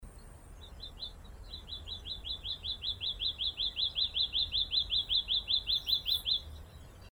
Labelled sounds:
Scrub Greenlet (Hylophilus flavipes)
- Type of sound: song
- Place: Piscicola NY, Colombia
- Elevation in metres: 900
- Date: 2020-09-13 10:30